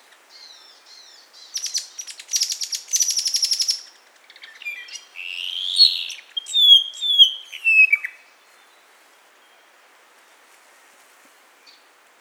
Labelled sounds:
Yellowhead (Mohoua ochrocephala)